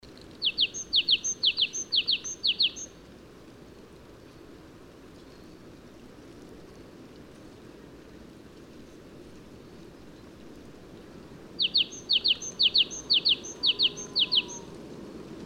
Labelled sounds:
Great Tit (Parus major)
- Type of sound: song
- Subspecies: bokharensis
- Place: Kocsu, Kazakhstan
- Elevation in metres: 228
- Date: 2011-04-08 12:33